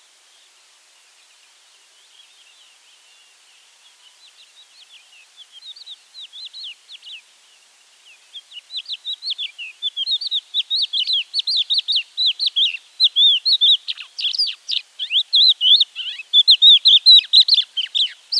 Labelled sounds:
Thekla's Lark (Galerida theklae)
- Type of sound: flight call, imitation, song
- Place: Tudela (near Ablitas), Navarra, Navarra, Spain
- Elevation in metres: 380
- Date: 2018-07-03 07:00